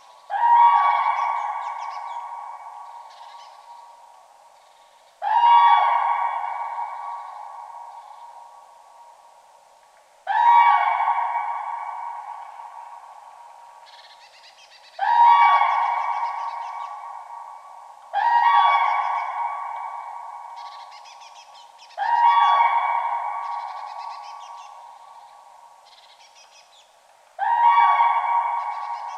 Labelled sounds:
Common Crane (Grus grus)